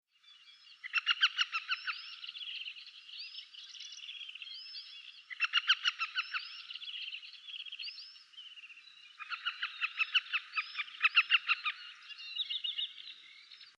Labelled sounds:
Western Marsh Harrier (Circus aeruginosus)
- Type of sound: call
- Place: Lauwersmeer, Groningen, Netherlands
- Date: 2007-05-17 10:50